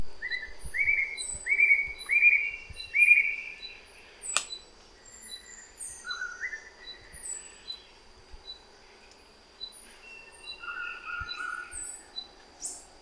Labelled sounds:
Bright-rumped Attila (Attila spadiceus)
- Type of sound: song
- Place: Caracaraí, Roraima, Brazil
- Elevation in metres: 100
- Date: 2016-01-19 08:00